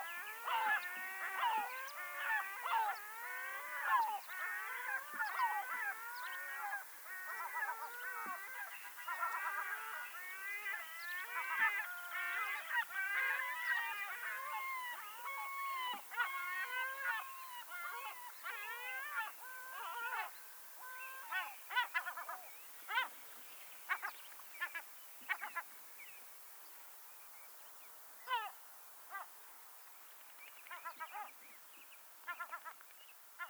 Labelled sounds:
Yellow-legged Gull (Larus michahellis)